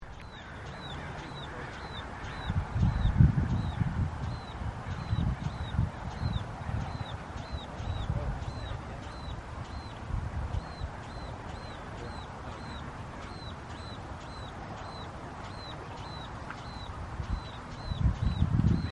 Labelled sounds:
Scaly-breasted Munia (Lonchura punctulata)
- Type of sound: begging call
- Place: Aliso Viejo, Orange County, California, United States
- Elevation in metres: 50
- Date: 2017-09-16 18:20
- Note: Aliso and Wood Canyons Wilderness Park, Awma Road trailhead parking lot where I was getting ready to leave. I had time to return to my car on the opposite side for my binoculars; it was early evening so I couldn't see the adult bird clearly with a naked eye. The adult munia was perched within a tall shrub, but it wasn't moving or vocalizing. Then I saw the juvenile approach the adult before they both flew off. The begging call went on for 10-15 minutes while I was there. Other background sounds include passersby